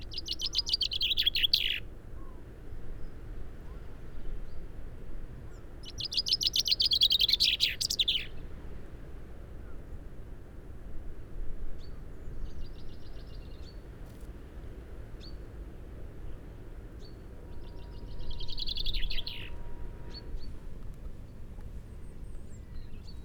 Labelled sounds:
Common Chaffinch (Fringilla coelebs)
- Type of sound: song